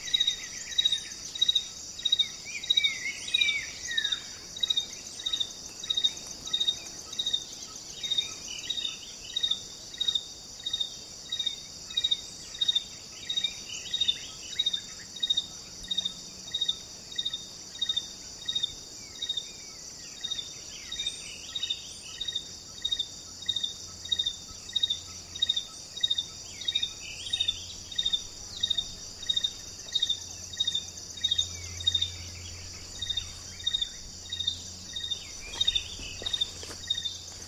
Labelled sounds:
Stierling's Wren-Warbler (Calamonastes stierlingi)
- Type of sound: song
- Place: Lusaka East Forest Reserve, Zambia
- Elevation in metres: 1300
- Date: 2014-12-24 08:00